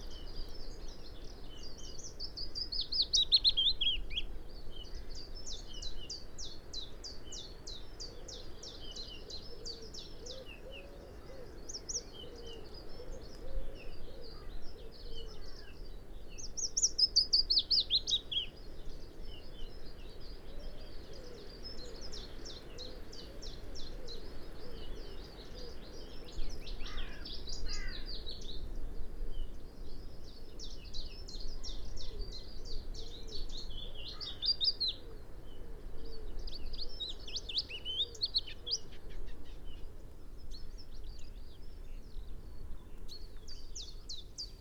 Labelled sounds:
Willow Warbler (Phylloscopus trochilus)